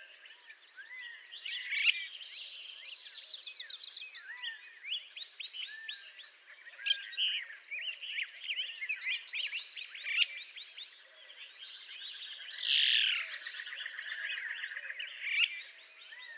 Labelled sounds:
Phainopepla (Phainopepla nitens)